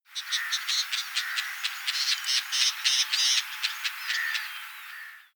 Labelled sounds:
Red-backed Shrike (Lanius collurio)
- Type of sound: call
- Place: Djibouti Region; Camp Lemonnier, 5.5 km SE Djibouti, Djibouti
- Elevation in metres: 0
- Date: 2014-05-05
- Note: harsh call notes; tall Prosopis scrub Field Number: DJ2014 JRS 01